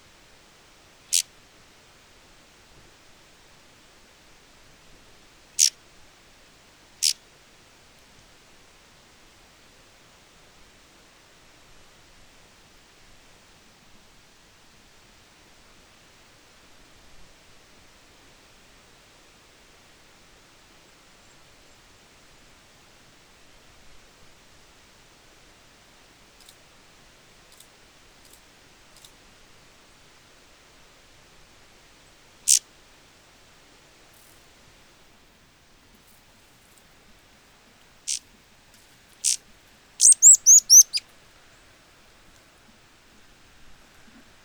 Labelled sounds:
Neblina Metaltail (Metallura odomae)
- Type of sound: call